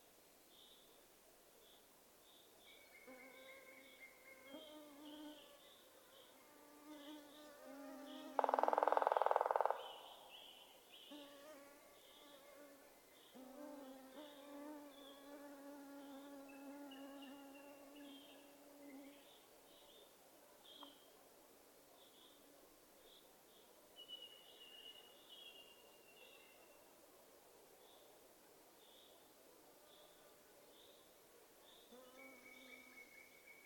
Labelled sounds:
Grey-headed Woodpecker (Picus canus)
- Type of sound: drumming